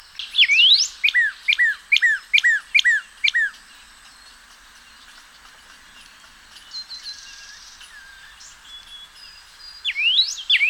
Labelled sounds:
Northern Cardinal (Cardinalis cardinalis)
- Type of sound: song
- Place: Mx, Distrito Federal, Xochimilco, Mexico
- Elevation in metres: 2200
- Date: 2018-07-01 10:30